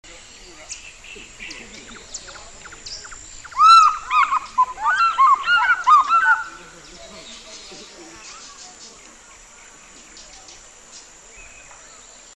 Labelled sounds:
African Fish Eagle (Haliaeetus vocifer)
- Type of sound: call
- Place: Lake Mburo National Park, Uganda
- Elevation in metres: 1265
- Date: 2015-09-13 12:03